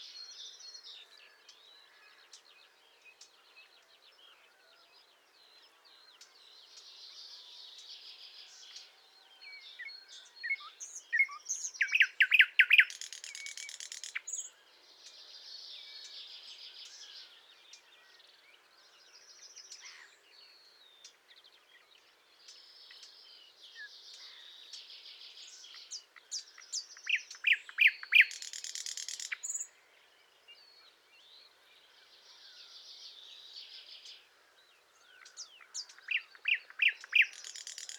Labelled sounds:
Thrush Nightingale (Luscinia luscinia)